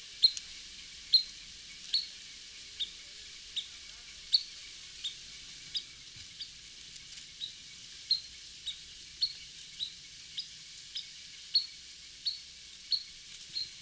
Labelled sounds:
Spotted Sandpiper (Actitis macularius)
- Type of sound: alarm call
- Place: Mazunte, Santa María Tonameca, Oaxaca, Mexico
- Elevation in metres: 10
- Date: 2021-01-07 12:00